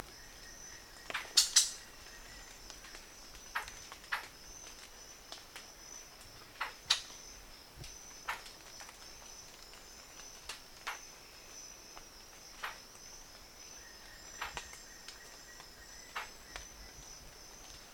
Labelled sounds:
Black-bellied Gnateater (Conopophaga melanogaster)
- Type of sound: alarm call, call
- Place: Canaã dos Carajás, State of Pará, Brazil
- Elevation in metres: 550
- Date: 2023-04-10 07:30